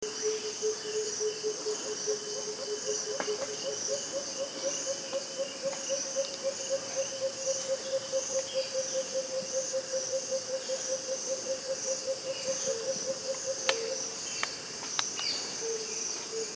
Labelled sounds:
Hairy-breasted Barbet (Tricholaema hirsuta)
- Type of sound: song
- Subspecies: hirsuta
- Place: Ashanti Forest Region, Ghana
- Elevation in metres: 360
- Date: 2013-03-01 16:30